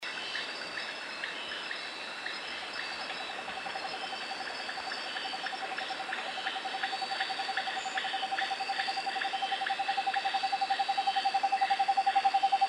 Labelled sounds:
Black-capped Screech Owl (Megascops atricapilla)
- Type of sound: song
- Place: Estação Ecológica de Murici, Murici, Alagoas, Brazil
- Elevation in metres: 580
- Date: 2002-10-09 21:45
- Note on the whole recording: DCB 427-10, cut 2